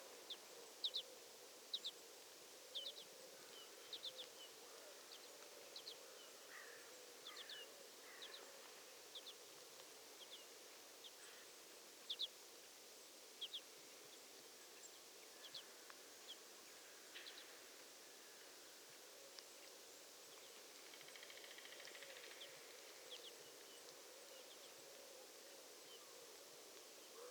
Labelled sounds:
Lesser Redpoll (Acanthis cabaret)
- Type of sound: flight call
- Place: Saint-Léger-en-Yvelines, Yvelines, Île-de-France, France
- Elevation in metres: 130
- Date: 2021-01-10 08:00